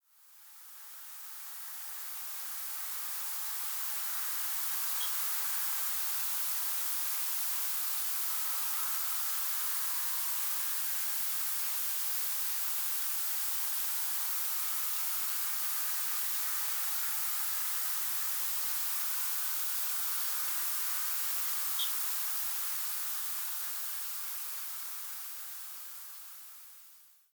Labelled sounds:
Ortolan Bunting (Emberiza hortulana)
- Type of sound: flight call, nocturnal flight call
- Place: Ida Gerhard, Netherlands
- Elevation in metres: 10
- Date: 2020-09-03 01:02